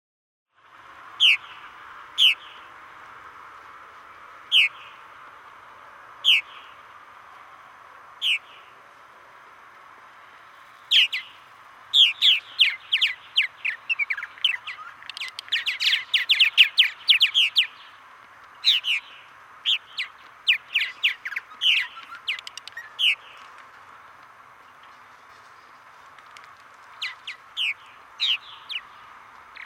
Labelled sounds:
Purple Martin (Progne subis)
- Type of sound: call, flight call, song
- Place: Canaveral Lock, Port Canaveral, Brevard County, Florida, United States
- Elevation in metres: 0
- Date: 2014-06-14 08:34
- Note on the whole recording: ten birds, one adult male with the rest mostly juveniles I think, some flight but mostly perched on martin house